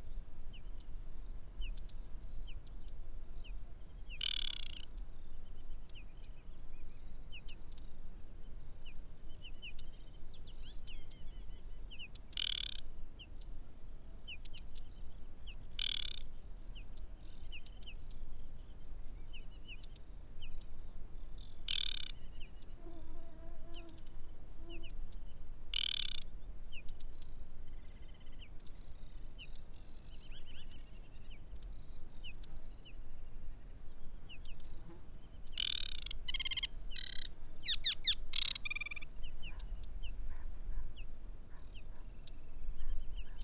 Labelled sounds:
Aquatic Warbler (Acrocephalus paludicola)
- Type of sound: song